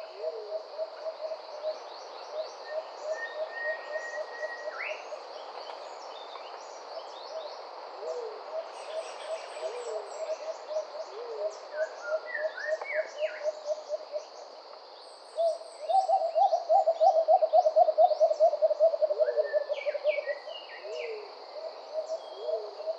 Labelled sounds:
White-eared Brown Dove (Phapitreron leucotis)
- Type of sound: song